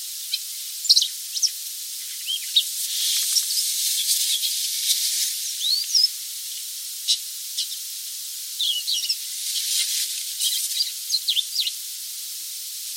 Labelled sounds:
Mocking Cliff Chat (Thamnolaea cinnamomeiventris)
- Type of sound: song